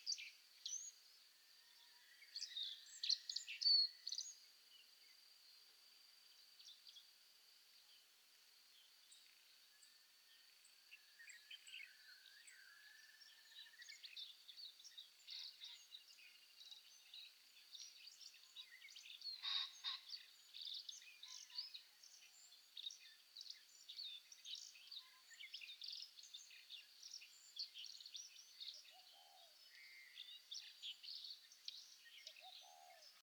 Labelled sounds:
Black-faced Bunting (Emberiza spodocephala)
- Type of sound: subsong